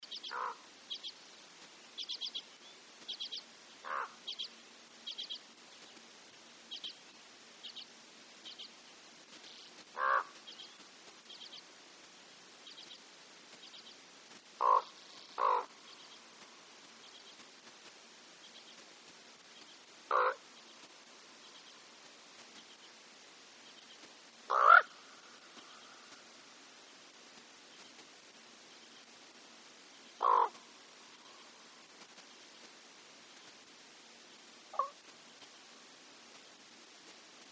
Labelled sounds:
Northern Raven (Corvus corax)
- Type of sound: call
- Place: Hines Creek and Mile Seven Gravel Pit, United States
- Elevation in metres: 766
- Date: 2014-03-03 09:41